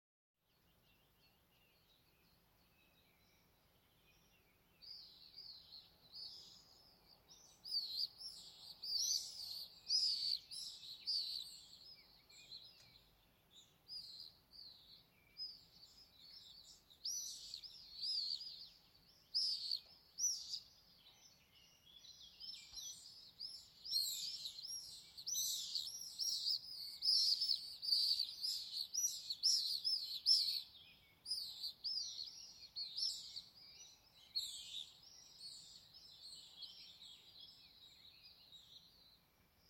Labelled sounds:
Pallid Swift (Apus pallidus)
- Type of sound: flight call
- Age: adult
- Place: Spezzano della Sila, Province of Cosenza, Calabria, Italy
- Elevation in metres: 1300
- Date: 2021-05-21 19:41
- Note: col.MOC